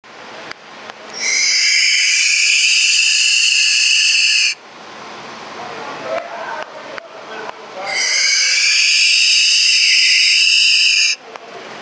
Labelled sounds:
American Barn Owl (Tyto furcata)
- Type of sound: alarm call
- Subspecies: tuidara
- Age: nestling
- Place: Silvânia, Goiás, Brazil
- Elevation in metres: 950
- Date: 2018-07-05 13:46